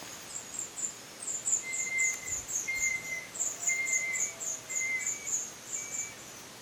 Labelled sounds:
Whistling Heron (Syrigma sibilatrix)
- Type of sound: call
- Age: adult
- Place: Santa Rita do Novo Destino, Goiás, Chácara Jayrson, Brazil
- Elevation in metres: 500
- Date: 2022-04-29 6:07